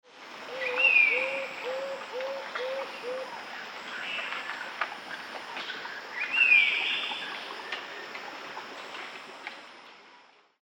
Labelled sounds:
Long-billed Cuckoo (Chrysococcyx megarhynchus)
- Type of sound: song
- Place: Nekiei, Wario River, East Sepik Province, Papua New Guinea
- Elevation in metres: 65
- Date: 2011-02-26 08:50